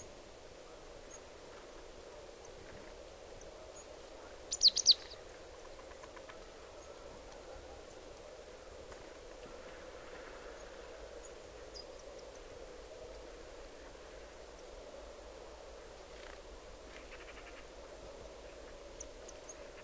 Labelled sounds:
Marsh Tit (Poecile palustris)
- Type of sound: call